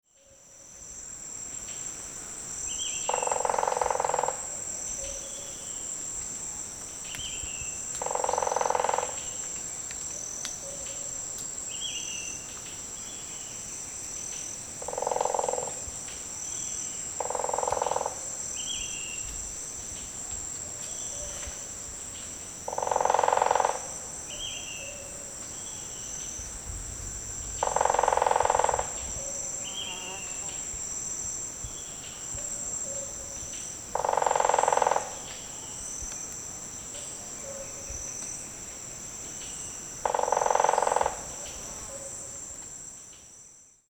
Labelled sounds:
Chestnut Woodpecker (Celeus elegans)
- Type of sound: drumming
- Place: Roura, crique Nancibo, French Guiana
- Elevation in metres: 40
- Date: 2011-10-20